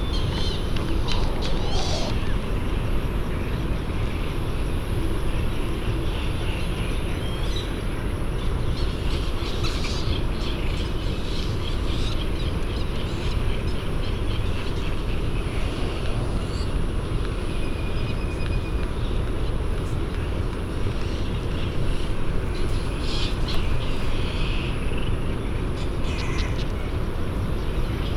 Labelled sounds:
Bonin Petrel (Pterodroma hypoleuca)